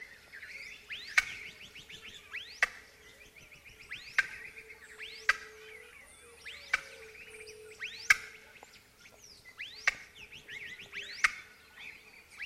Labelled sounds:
Rufous-bellied Chachalaca (Ortalis wagleri)
- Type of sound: call
- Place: Panuco Road, KM248.8 off Durango Highway, Sinaloa, Mexico
- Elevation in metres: 641
- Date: 2010-05-13 7:17